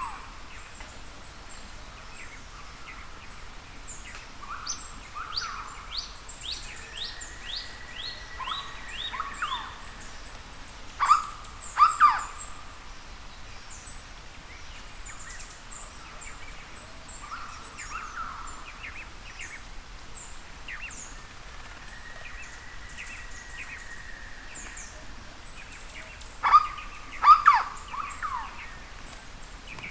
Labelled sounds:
Hooded Berryeater (Carpornis cucullata)
- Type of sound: song